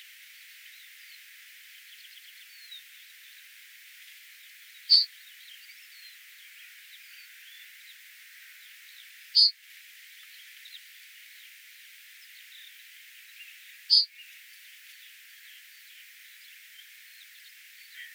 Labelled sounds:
Yellowhammer (Emberiza citrinella)
- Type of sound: call